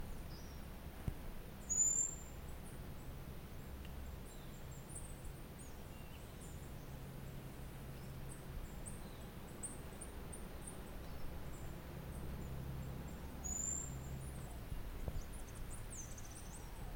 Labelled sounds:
Black-and-yellow Phainoptila (Phainoptila melanoxantha)
- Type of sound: call
- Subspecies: melanoxantha
- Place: Providencia Road, Costa Rica
- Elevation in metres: 2700
- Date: 2022-04-08 06:30